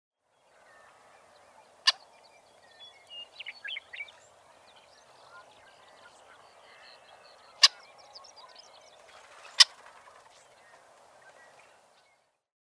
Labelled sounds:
Brewer's Blackbird (Euphagus cyanocephalus)
- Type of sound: call
- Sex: female
- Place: Marble Hot Springs Road, Loyalton (in Sierra Valley), California, United States
- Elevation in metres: 1500
- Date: 2013-05-16 10:55